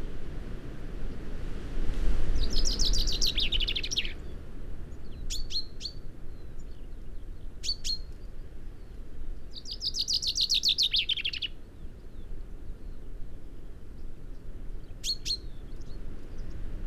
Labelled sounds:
Common Chaffinch (Fringilla coelebs)